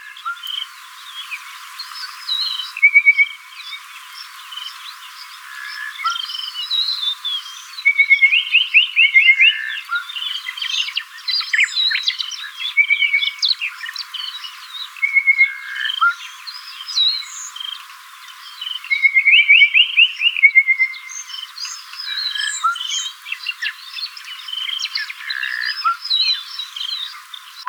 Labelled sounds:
Bokmakierie (Telophorus zeylonus)
- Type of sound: call
- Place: Klerksdorp, Southern DC, North West, South Africa
- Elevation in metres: 1500
- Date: 2018-01-11 07:00
- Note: Bird calling from grassland area with scattered trees